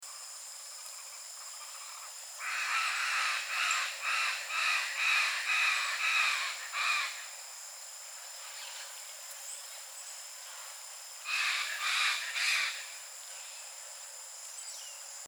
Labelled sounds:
Chestnut-fronted Macaw (Ara severus)
- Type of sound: call
- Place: Finca San Jorge, Morelia/Caquetá, Colombia
- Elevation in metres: 240
- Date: 2020-05-21 17:30